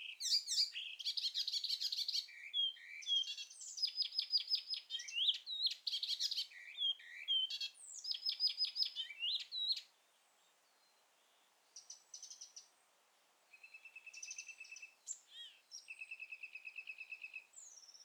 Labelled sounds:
Icterine Warbler (Hippolais icterina)
- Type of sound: song